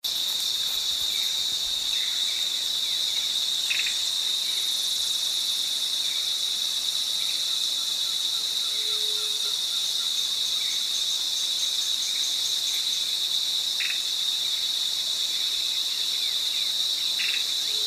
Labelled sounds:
Ochre-faced Tody-Flycatcher (Poecilotriccus plumbeiceps)
- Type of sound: call
- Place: Parque Provincial Cruce Caballero, San Pedro, Misiones, Argentina
- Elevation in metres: 650
- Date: 2016-12-05 08:00
- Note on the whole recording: Foraging about 20ft from me in a medium sized tree next to a large bamboo stand lining a road. Amplified and 96hz high pass filter with Audacity